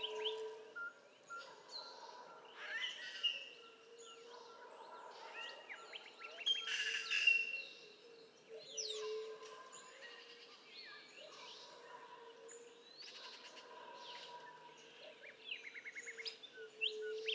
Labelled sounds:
Mexican Cacique (Cassiculus melanicterus)
- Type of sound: call